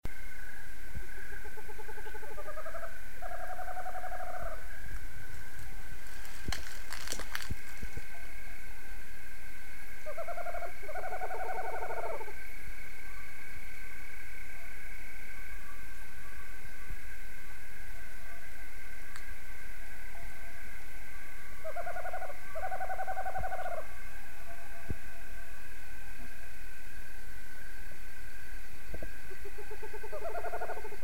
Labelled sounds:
Western Screech Owl (Megascops kennicottii)
- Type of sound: song
- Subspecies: xantusi
- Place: near San Antonio de la Sierra, Baja Sur, Mexico
- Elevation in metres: 800
- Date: 2007-03-18 04:30